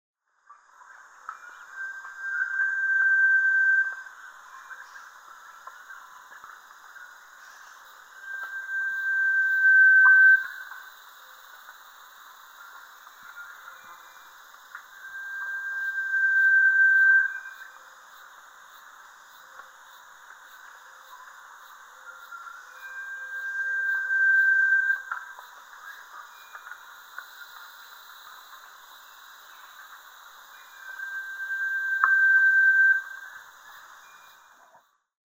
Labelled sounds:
Blue-banded Pitta (Erythropitta arquata)
- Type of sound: song
- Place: Danum Valley, Sabah, Borneo, Malaysia
- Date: 2017-02-17 09:00